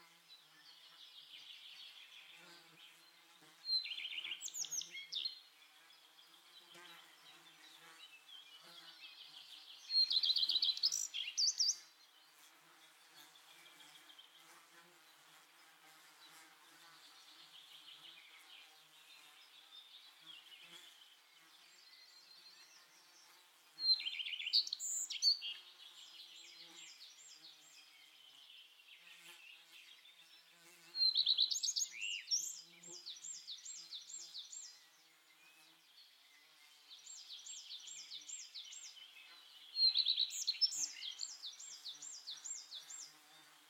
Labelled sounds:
Common Redstart (Phoenicurus phoenicurus)
- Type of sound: song